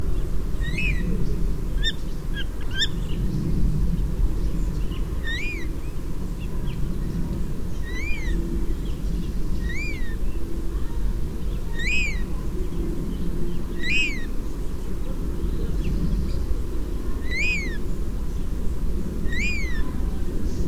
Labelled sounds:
Black-headed Grosbeak (Pheucticus melanocephalus)
- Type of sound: call
- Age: juvenile
- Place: Botanical Garden UNAM, Mexico
- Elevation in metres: 2300
- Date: 2013-09-20 09:30